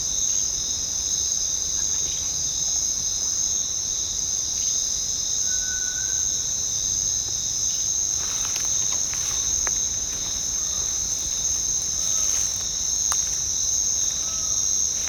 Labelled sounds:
Thicket Tinamou (Crypturellus cinnamomeus)
- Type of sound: song